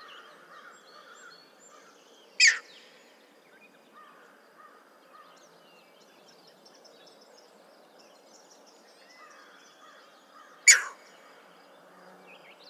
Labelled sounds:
Green Heron (Butorides virescens)
- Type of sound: call